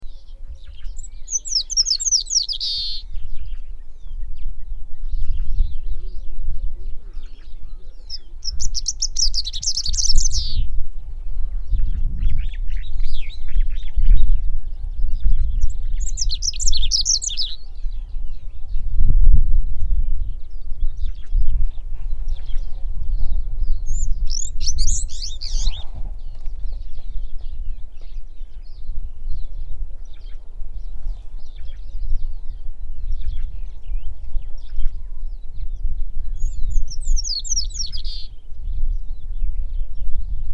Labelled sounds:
Somali Short-toed Lark (Alaudala somalica)
- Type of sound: song
- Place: Liben Plain, Negele, Ethiopia
- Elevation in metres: 1600
- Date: 2012-11-19 07:50
- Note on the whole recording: Same individual as XC134296